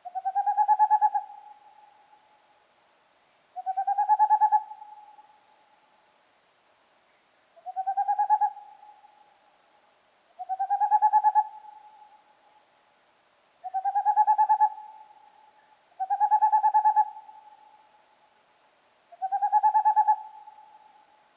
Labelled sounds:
Boreal Owl (Aegolius funereus)
- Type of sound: song